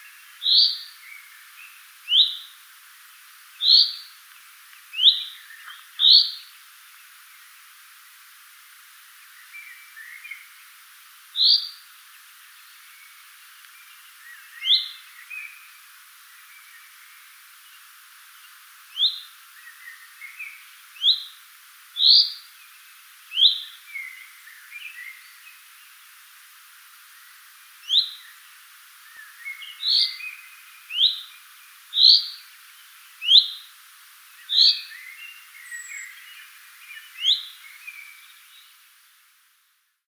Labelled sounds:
Common Chaffinch (Fringilla coelebs)
- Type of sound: call